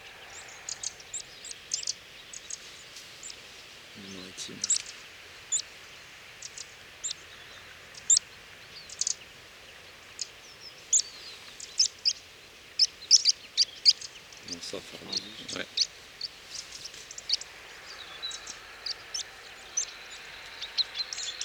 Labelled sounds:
Meadow Pipit (Anthus pratensis)
- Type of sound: flight call